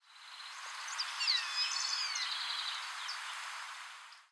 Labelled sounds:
Yellow-winged Blackbird (Agelasticus thilius)
- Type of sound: call
- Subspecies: thilius
- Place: Puente Negro - Lampa, Chile
- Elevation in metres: 480
- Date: 2011-09-10 13:30
- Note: _DSC2845 - Trile - Puente Negro 2011.wav